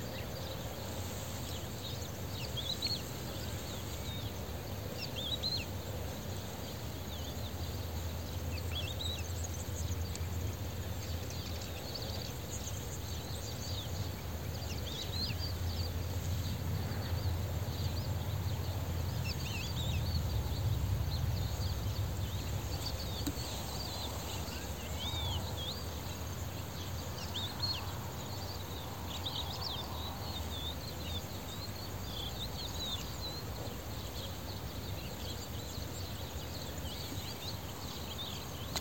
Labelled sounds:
Crested Lark (Galerida cristata)
- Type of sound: song